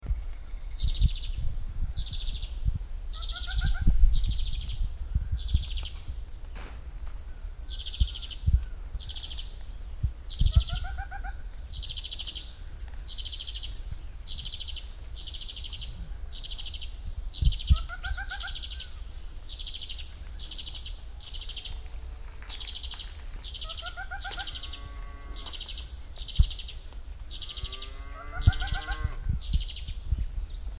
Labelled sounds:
Mountain Wren (Troglodytes solstitialis)
- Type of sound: call
- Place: Abra Barro Negro, Amazonas, Peru
- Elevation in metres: 3000
- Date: 2006-10-02 07:00
- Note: Id by Dan Lane, bird not seen